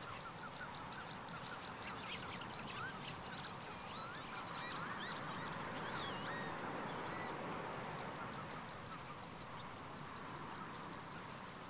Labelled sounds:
Northern Lapwing (Vanellus vanellus)
- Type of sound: nocturnal flight call